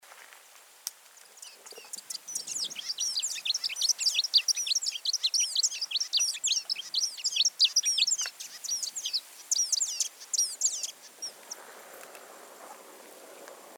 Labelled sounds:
Long-tailed Reed Finch (Donacospiza albifrons)
- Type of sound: song
- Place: Wet pasture north of Trinidad, Beni dept., Bolivia
- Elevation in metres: 150
- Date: 2014-09-04 11:30
- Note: Response to playback from duetting pair (same as in XC196975) in marsh with 'papyrus' sedge and a slightly taller shrub